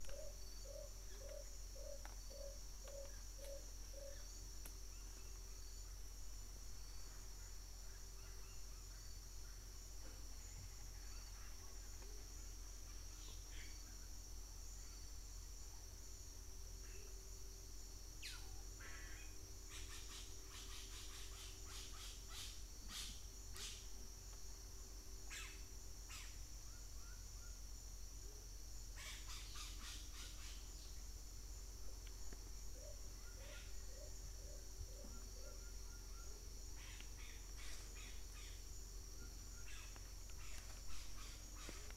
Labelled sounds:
Scarlet-crowned Barbet (Capito aurovirens)
- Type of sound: song
- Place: Sinchichicta 2, Orellana, Ecuador
- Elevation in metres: 220
- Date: 2014-08-08 08:00